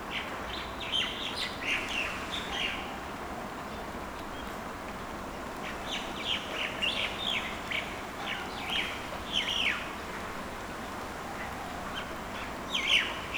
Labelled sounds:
Crested Myna (Acridotheres cristatellus)